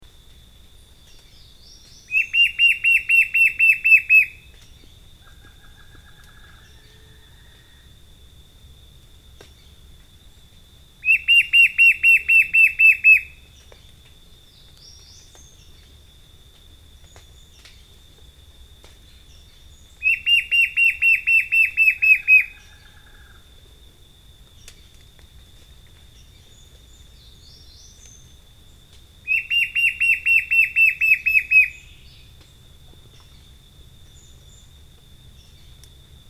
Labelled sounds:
White-shouldered Fire-eye (Pyriglena leucoptera)
- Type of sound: song
- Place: Lençóis, Chapada Diamantina, Bahia, Brazil
- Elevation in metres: 440
- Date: 2020-07-25 07:30